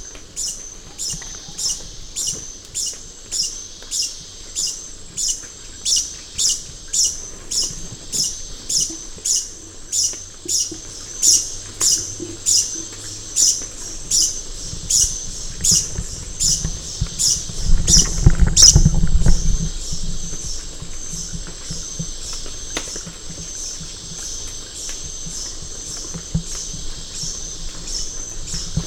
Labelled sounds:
Long-billed Hermit (Phaethornis longirostris)
- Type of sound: song